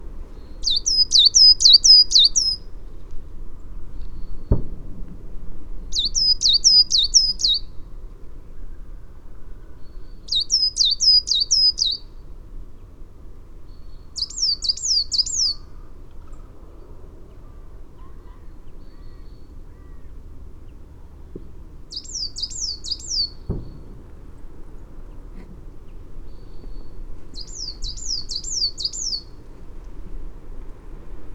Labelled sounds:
Coal Tit (Periparus ater)
- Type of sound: song
- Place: Ryedale District (near West Lutton), North Yorkshire, England, United Kingdom
- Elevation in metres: 100
- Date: 2011-02-20 08:27
- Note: Coal tit song ... not filtered ... parabolic ... background noise